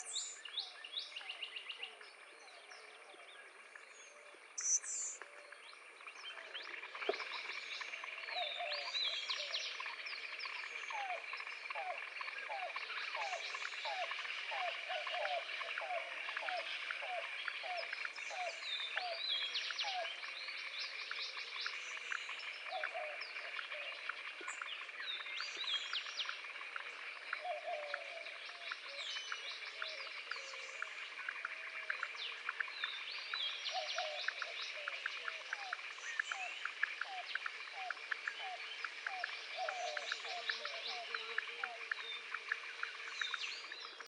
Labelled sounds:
Yellow-billed Cuckoo (Coccyzus americanus)